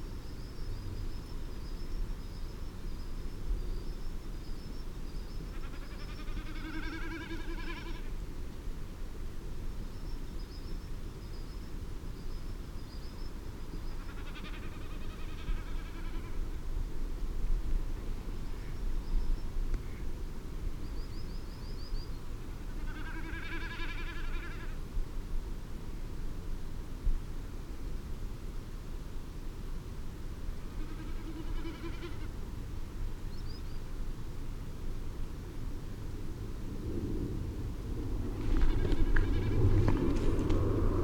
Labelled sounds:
Common Snipe (Gallinago gallinago)
- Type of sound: song